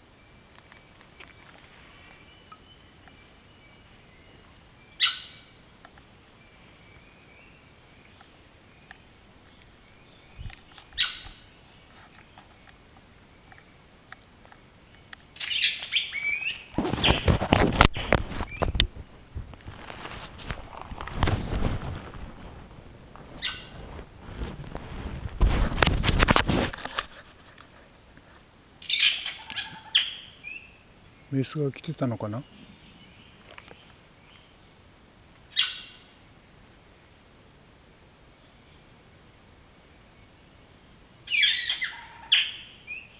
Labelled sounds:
Tooth-billed Bowerbird (Scenopoeetes dentirostris)
- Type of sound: song